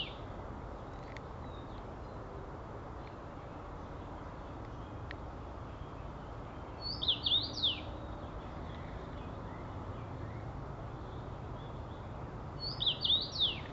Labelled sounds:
Common Rosefinch (Carpodacus erythrinus)
- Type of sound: song